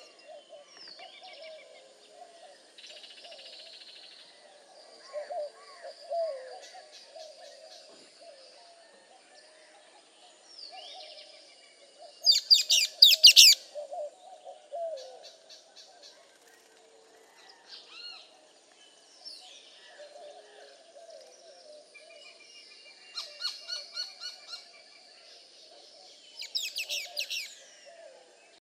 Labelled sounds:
Social Flycatcher (Myiozetetes similis)
- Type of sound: call